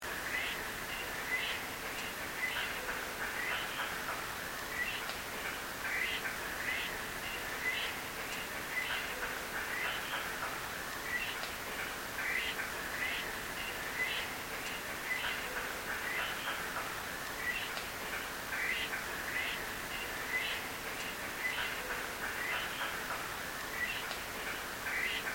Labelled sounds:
Scaly Spurfowl (Pternistis squamatus)
- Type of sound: call
- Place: Ndundulu, Udzungwa Mts, Iringa Region, Tanzania
- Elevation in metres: 1880
- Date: 2007-03-23 05:57
- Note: Recording weak! A single bird is calling on a distance. Mammal head in the background (tree hyrax) Repeated four times